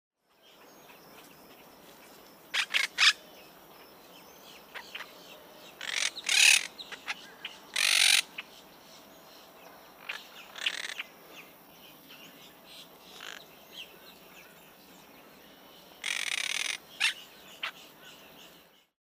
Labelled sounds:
Monk Parakeet (Myiopsitta monachus)
- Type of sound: call
- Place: Lakefront Park, Saint Cloud, Osceola County, Florida, United States
- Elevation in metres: 20
- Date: 2017-02-28 09:16
- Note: one of a pair feeding in an oak tree